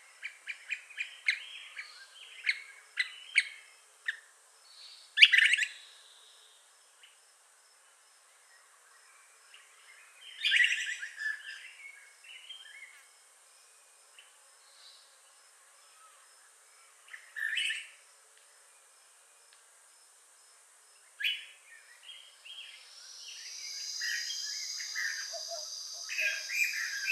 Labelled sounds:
Brown-crested Flycatcher (Myiarchus tyrannulus)